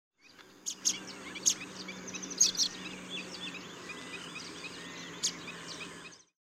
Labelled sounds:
Paddyfield Pipit (Anthus rufulus)
- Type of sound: call
- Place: Sultanpur Bird Sanctuary, India
- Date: 2019-04-05 07:00